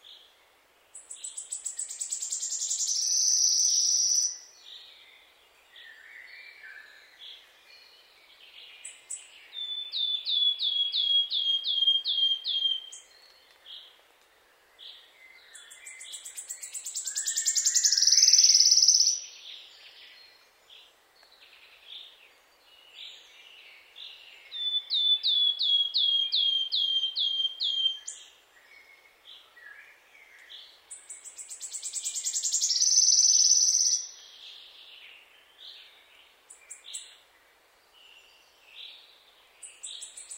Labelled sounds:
Wood Warbler (Phylloscopus sibilatrix)
- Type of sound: song